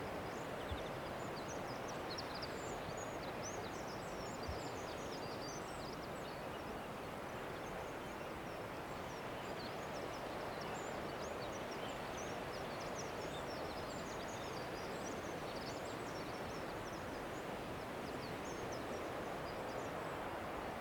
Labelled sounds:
Eurasian Wren (Troglodytes troglodytes)
- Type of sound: song